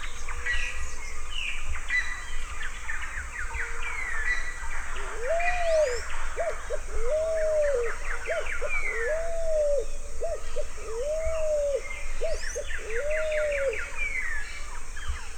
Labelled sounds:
Pale-vented Pigeon (Patagioenas cayennensis)
- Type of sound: song